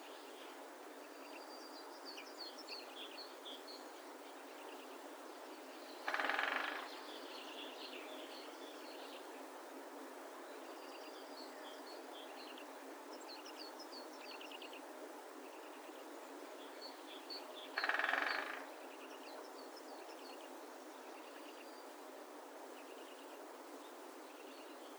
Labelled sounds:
Lesser Spotted Woodpecker (Dryobates minor)
- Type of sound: drumming